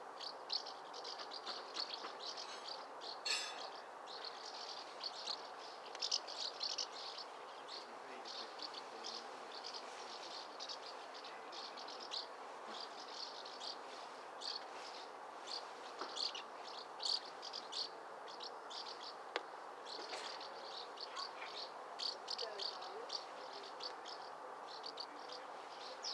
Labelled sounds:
Common House Martin (Delichon urbicum)
- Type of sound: flight call